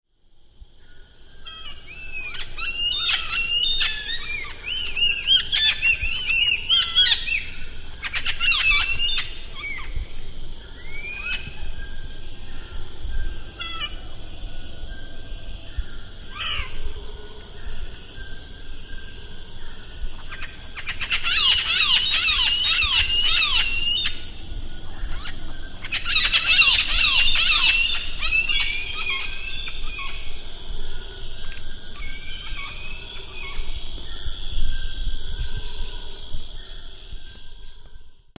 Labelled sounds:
Red-fan Parrot (Deroptyus accipitrinus)
- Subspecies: accipitrinus
- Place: Presidente Figueiredo, Amazonas, Brazil
- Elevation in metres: 50
- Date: 2010-07-24 17:00